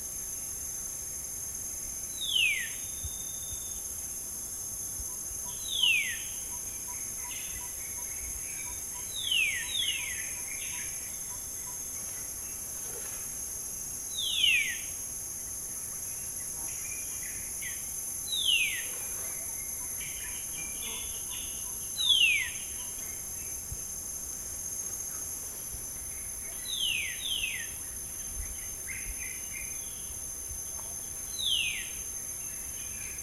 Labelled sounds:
Waller's Starling (Onychognathus walleri)
- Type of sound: call
- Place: Bwindi Impenetrable National Park, Kabale, Western Region, Uganda
- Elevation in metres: 2300
- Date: 2020-03-04 13:00